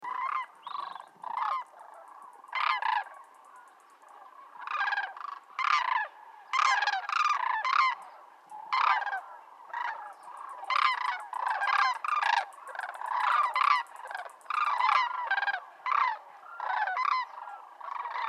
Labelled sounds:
Sandhill Crane (Antigone canadensis)
- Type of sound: call
- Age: adult
- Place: Whitewater Draw WA, near McNeal, Cochise Co, Arizona, United States
- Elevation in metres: 1200
- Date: 2020-11-12 16:17
- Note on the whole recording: calls from small flocks in flight; interval shortened at 0:24, 0:44